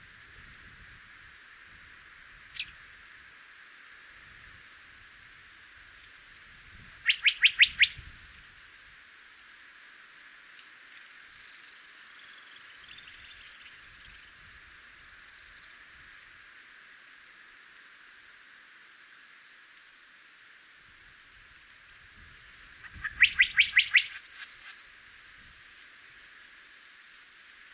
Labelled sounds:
Tit-like Dacnis (Xenodacnis parina)
- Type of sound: song